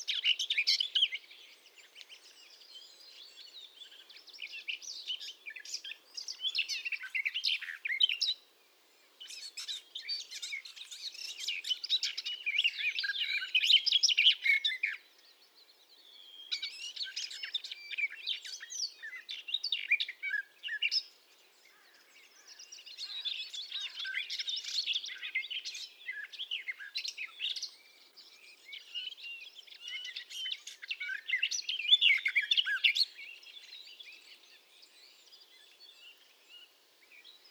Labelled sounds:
Eurasian Blackcap (Sylvia atricapilla)